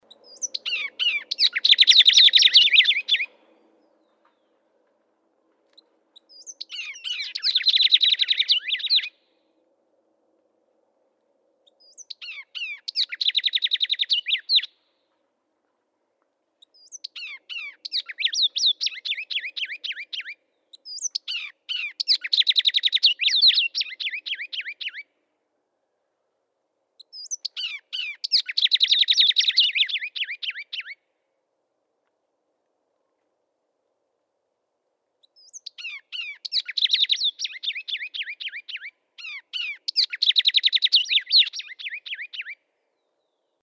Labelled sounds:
House Wren (Troglodytes aedon)
- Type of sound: song
- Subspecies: columbae
- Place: Montaña del Oso, Chía, Cundinamarca, Colombia
- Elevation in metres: 3156
- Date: 2012-04-11 08:54
- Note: Montane scrub. After playback